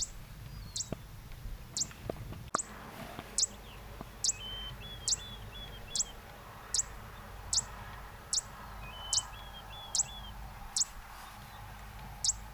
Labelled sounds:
Zitting Cisticola (Cisticola juncidis)